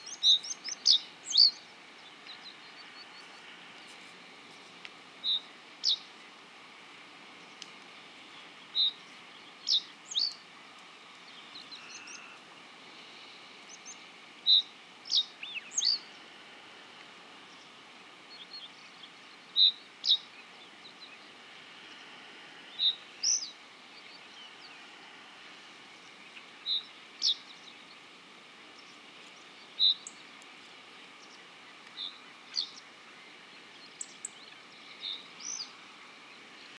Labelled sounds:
Common Reed Bunting (Emberiza schoeniclus)